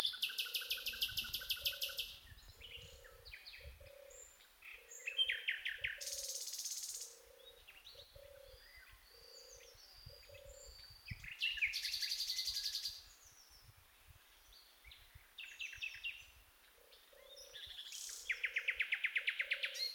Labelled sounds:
European Turtle Dove (Streptopelia turtur)
- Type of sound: song
- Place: Torrent de l'Amigó. PN Serra de MArina. Badalona, Barcelona, Catalunya, Spain
- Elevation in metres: 200
- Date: 2017-05-13 07:30